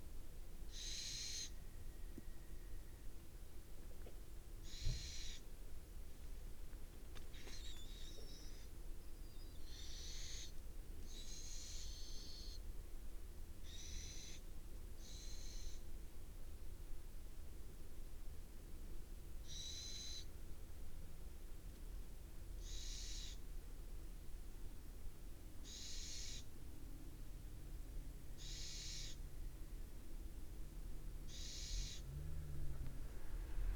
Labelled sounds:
Little Owl (Athene noctua)
- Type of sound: call